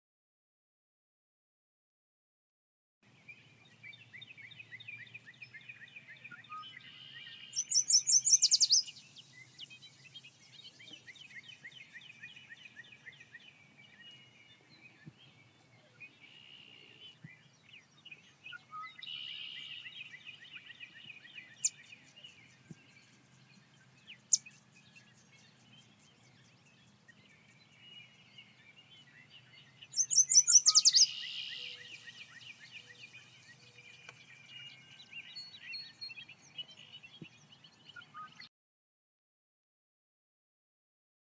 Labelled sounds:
American Yellow Warbler (Setophaga aestiva)
- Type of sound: call, song
- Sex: male
- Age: adult
- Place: Wood Chuck Hill Rd., Town of Carroll (near Frewsburg), Chautauqua County, New York, United States
- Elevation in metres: 460
- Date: 2020-05-16 07:30
- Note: High Pass Filter at 250Hz. Song with Chip Note Call. Northern Cardinal, Mourning Dove, Red-winged Blackbird, Bobolink